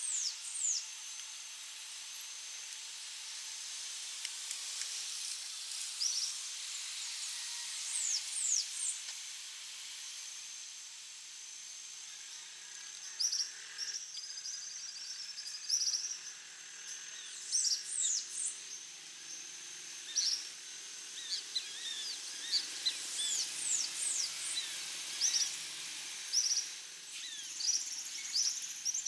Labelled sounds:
Bananaquit (Coereba flaveola)
- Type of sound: song